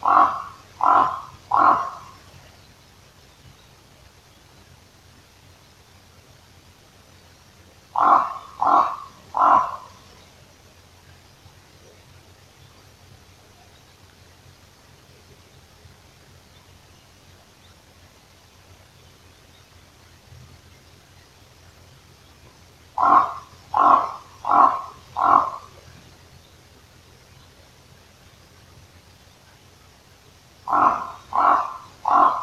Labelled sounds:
Northern Raven (Corvus corax)